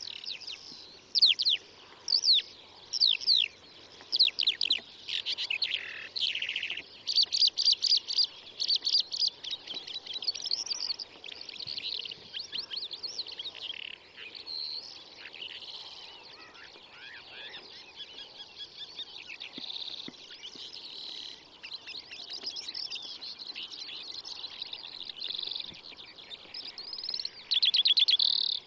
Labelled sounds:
Calandra Lark (Melanocorypha calandra)